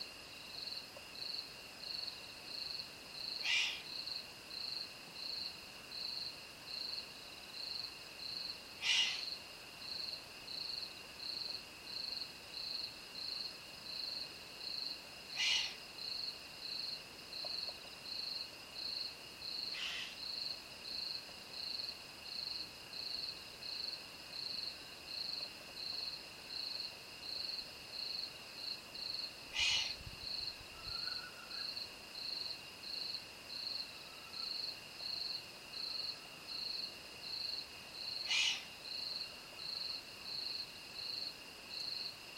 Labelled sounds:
Western Barn Owl (Tyto alba)
- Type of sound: call
- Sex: female, male
- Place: Breede River DC, Cape Winelands, Western Cape, South Africa
- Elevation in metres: 440
- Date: 2016-12-14 21:34
- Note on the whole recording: Pair calling at dusk from roof, trees and Agave peduncles, one on either side of me. Full moon night though the moon was not yet up. Both Barns and Spotted Eagle Owls along with Fierynecked Nightjars call most enthusiastically for the five days around full moon. Habitat is farm 'garden' in succulent karoo. This recording is unmodified. I have uploaded a highly filtered recording as well - XC353109 - to hear the owls more clearly above the deafening crickets